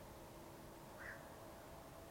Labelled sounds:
Black-crowned Night Heron (Nycticorax nycticorax)
- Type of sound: nocturnal flight call
- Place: Middelburg, Middelburg, Zeeland, Netherlands
- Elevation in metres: 0
- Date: 2020-05-08 02:35